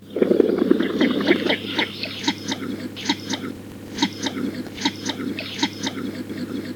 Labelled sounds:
Northern Shoveler (Spatula clypeata)
- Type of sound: call
- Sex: male
- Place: Jätevedenpuhdistamo, Ylivieska, Northern Ostrobothnia, Finland
- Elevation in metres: 60
- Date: 2012-06-07 07:00